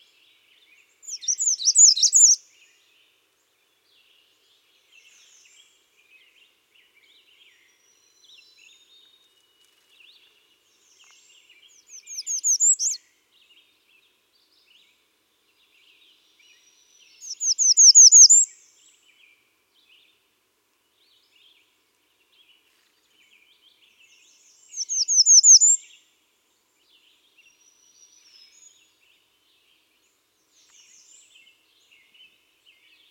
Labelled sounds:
American Redstart (Setophaga ruticilla)
- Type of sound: song